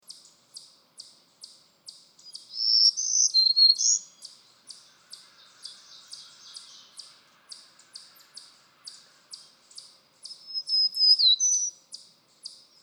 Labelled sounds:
Black-throated Green Warbler (Setophaga virens)
- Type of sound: song
- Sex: male
- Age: adult
- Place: Cow Path Lane, Hollis, Hillsborough County, New Hampshire, United States
- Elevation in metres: 90
- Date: 2020-05-19 11:30